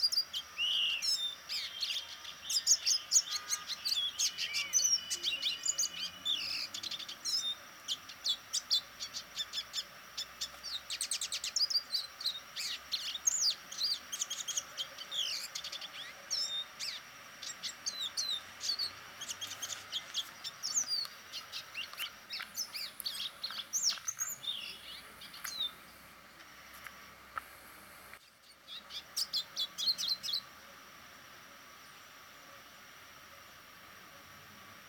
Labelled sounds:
Lesser Goldfinch (Spinus psaltria)
- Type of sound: song